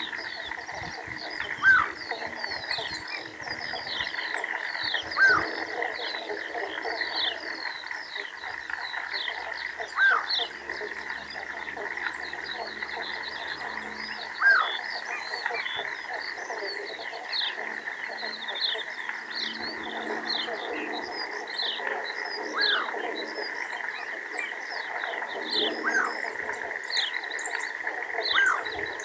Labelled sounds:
Australian Crake (Porzana fluminea)